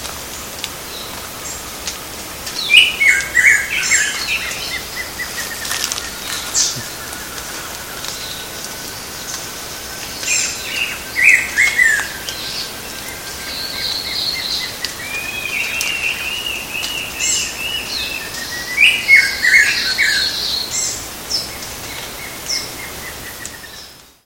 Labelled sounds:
Black-throated Grosbeak (Saltator fuliginosus)